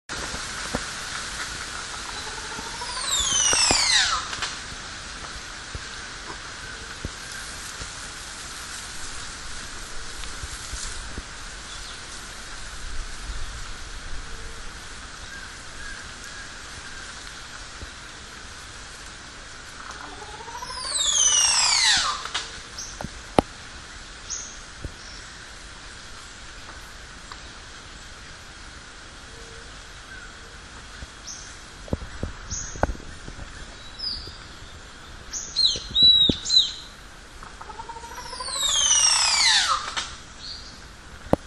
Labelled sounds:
Crested Oropendola (Psarocolius decumanus)
- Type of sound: call
- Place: San Juan Nepomuceno, Bolívar, Colombia
- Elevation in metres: 260
- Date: 2015-01-03 09:00